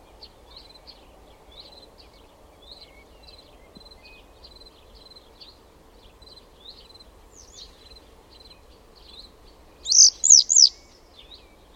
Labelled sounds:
Western Yellow Wagtail (Motacilla flava)
- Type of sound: song